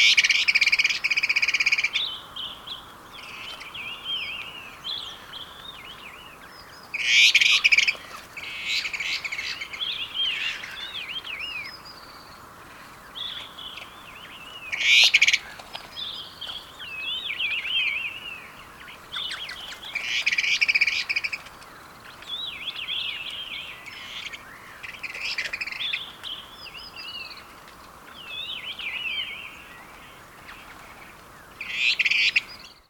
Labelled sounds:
Black-faced Laughingthrush (Trochalopteron affine)